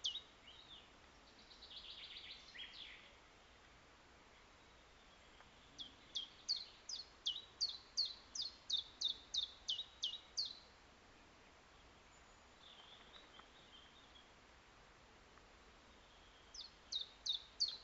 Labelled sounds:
Common Chiffchaff (Phylloscopus collybita)
- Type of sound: song